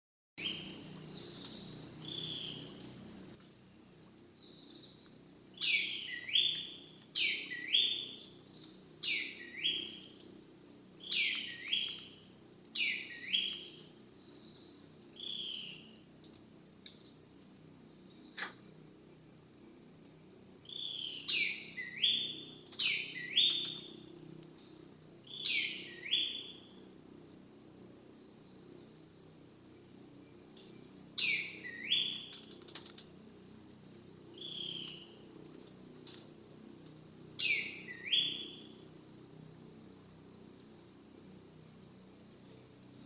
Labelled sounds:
Varzea Schiffornis (Schiffornis major)
- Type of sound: song
- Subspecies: major
- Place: Anavilhanas Archipelago, Amazonas, Brazil
- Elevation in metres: 10
- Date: 2015-08-08 10:30